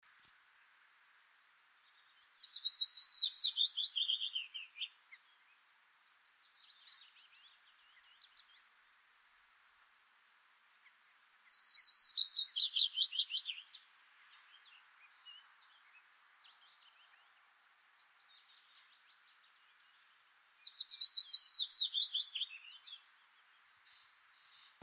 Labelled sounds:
Willow Warbler (Phylloscopus trochilus)
- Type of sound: song
- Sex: male
- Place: Lublin, Lublin County, Lublin Voivodeship, Poland
- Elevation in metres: 200
- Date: 2014-04-13 09:30